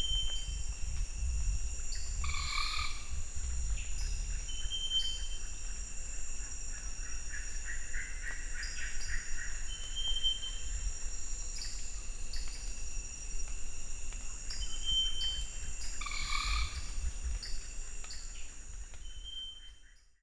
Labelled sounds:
Rufous-sided Broadbill (Smithornis rufolateralis)
- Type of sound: song